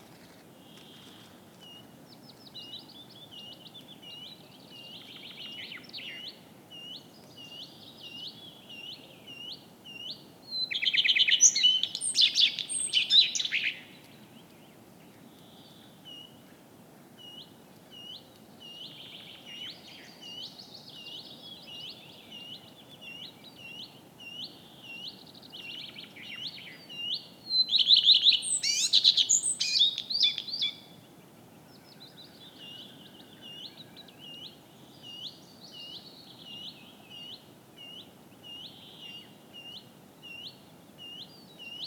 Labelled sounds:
Common Redstart (Phoenicurus phoenicurus)
- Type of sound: song